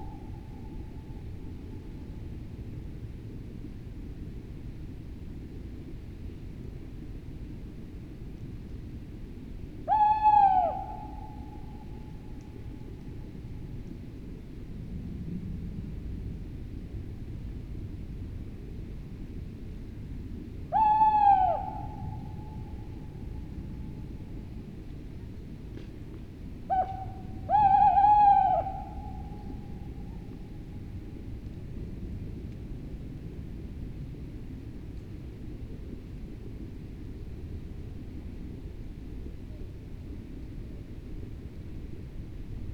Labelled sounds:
Tawny Owl (Strix aluco)
- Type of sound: song